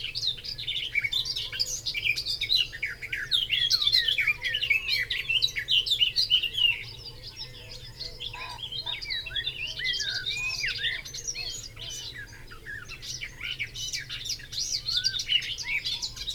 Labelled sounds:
Garden Warbler (Sylvia borin)
- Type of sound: song